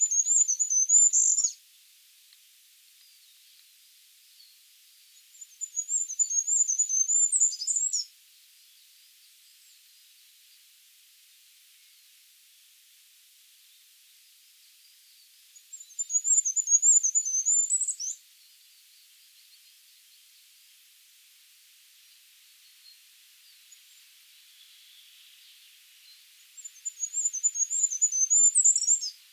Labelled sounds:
Goldcrest (Regulus regulus)
- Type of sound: song
- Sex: male
- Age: adult
- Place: Gmina Łabowa (near Kotów), nowosądecki, Małopolskie, Poland
- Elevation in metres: 800
- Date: 2021-04-09 10:00